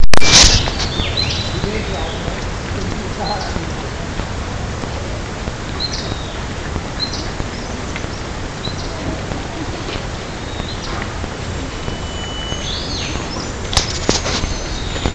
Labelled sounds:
Ultramarine Flycatcher (Ficedula superciliaris)
- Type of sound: call
- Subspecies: superciliaris
- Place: Shimla, Shimla, Himachal Pradesh, India
- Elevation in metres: 2100
- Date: 2014-07-29 17:00
- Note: Bird was seen on a very foggy and rainy day